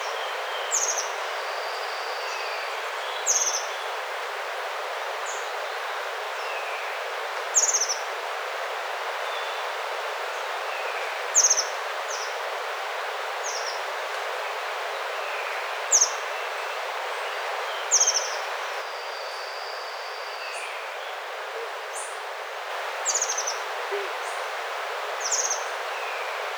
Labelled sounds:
Handsome Flycatcher (Nephelomyias pulcher)
- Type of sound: call
- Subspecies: bellus
- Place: Cabañas San Isidro, Cosanga, Napo, Ecuador
- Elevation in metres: 2100
- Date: 2023-10-05 07:00